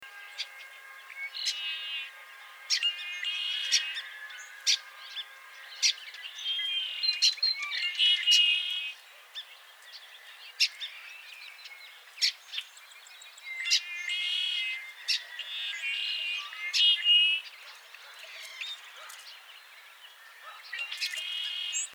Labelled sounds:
Black-polled Yellowthroat (Geothlypis speciosa)
- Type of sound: call
- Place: Laguna Chiconahuapan, Mexico
- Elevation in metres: 2600
- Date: 2015-03-10 07:20